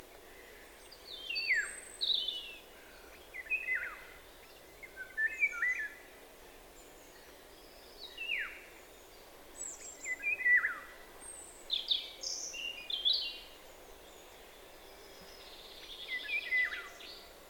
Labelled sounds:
Eurasian Golden Oriole (Oriolus oriolus)
- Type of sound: song
- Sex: male
- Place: HENSIES Cité Sartis-Charbonnage (near Hensies), Hainaut, Wallonie, Belgium
- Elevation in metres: 30
- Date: 2020-06-03 10:00
- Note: Two birds singing. Wind the trees. HP Filter 1000Hz, -6dB. Telinga Pro 5 + Mixpre 3